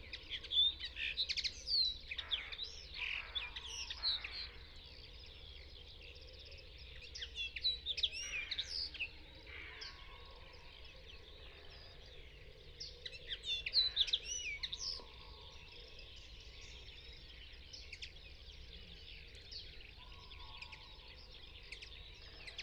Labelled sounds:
Common Linnet (Linaria cannabina)
- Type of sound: song